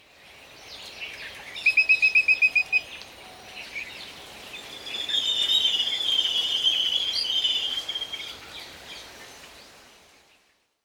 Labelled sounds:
Yellow-billed Babbler (Argya affinis)
- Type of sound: song
- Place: Yala National Park, Buttuwa, Southern Province., Sri Lanka
- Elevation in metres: 10
- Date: 2014-05-27 09:00